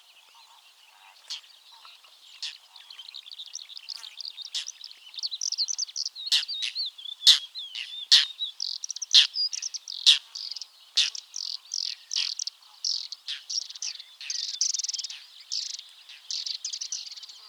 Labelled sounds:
Whiskered Tern (Chlidonias hybrida)
- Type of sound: call, flight call
- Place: Aljarafe (near Isla Mayor), Sevilla, Andalucía, Spain
- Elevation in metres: 0
- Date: 2018-05-07 09:00